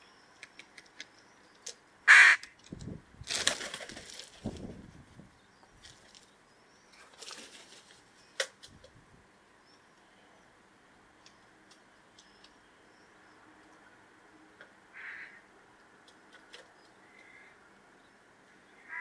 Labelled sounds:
Hooded Crow (Corvus cornix)